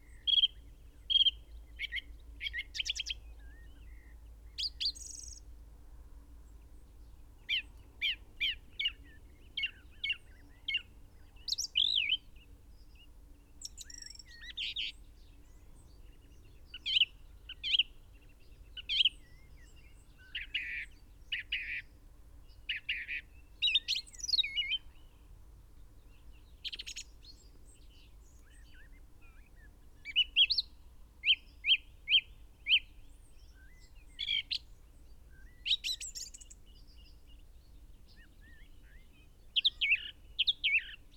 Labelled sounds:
Song Thrush (Turdus philomelos)
- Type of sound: song